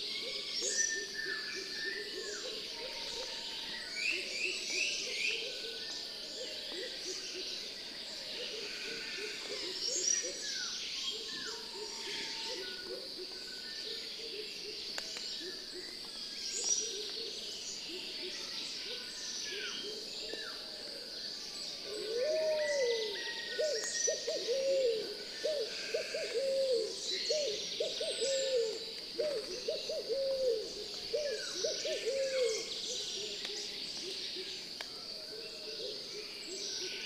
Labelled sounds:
Red-billed Pigeon (Patagioenas flavirostris)
- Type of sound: song